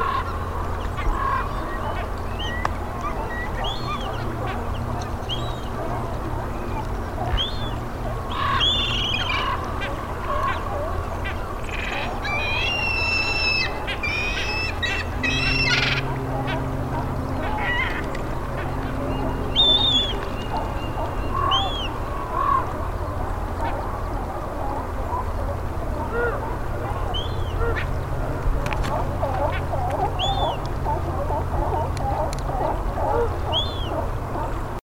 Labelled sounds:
Short-billed Gull (Larus brachyrhynchus)
- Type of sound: call